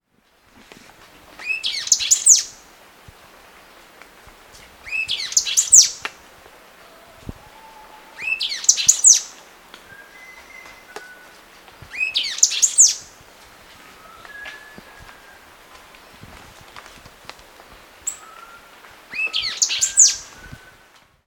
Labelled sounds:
Olive-backed Euphonia (Euphonia gouldi)
- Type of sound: song
- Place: Chan Chich Lodge, Belize
- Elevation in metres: 140
- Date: 2014-12-25 12:55
- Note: Human whistle in the background